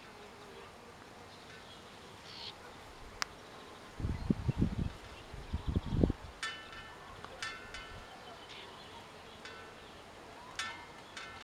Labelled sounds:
Common Whitethroat (Curruca communis)
- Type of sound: song